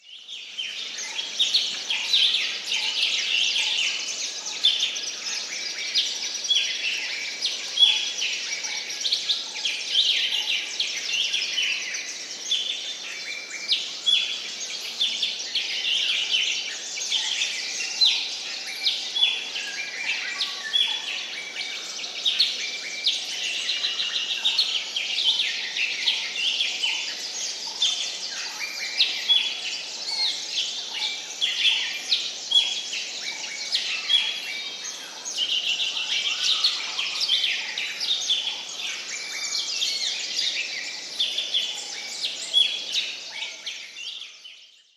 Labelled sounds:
Golden-fronted Leafbird (Chloropsis aurifrons)
- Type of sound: song
- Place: Bardia National Park, Bheri, Mid-Western Region, Nepal
- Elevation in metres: 180
- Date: 2013-03-14 07:30